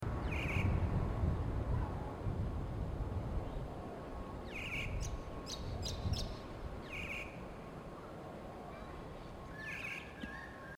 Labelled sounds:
Black-faced Cuckooshrike (Coracina novaehollandiae)
- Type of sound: call
- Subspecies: melanops
- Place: Banora Point, New South Wales, Australia
- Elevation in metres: 0
- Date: 2013-07-13 14:00
- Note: A bird calling from a suburban backyard